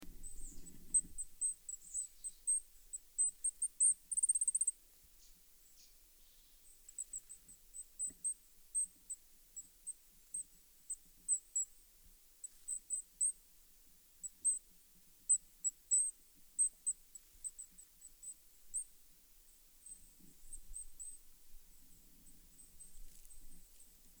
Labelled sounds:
Goldcrest (Regulus regulus)
- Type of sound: call
- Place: Białowieża Forest, Poland
- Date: 2009-12-06 15:00